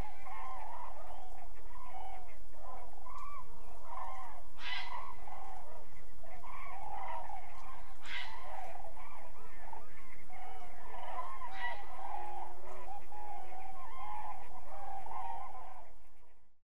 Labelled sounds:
Grey Heron (Ardea cinerea)
- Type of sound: flight call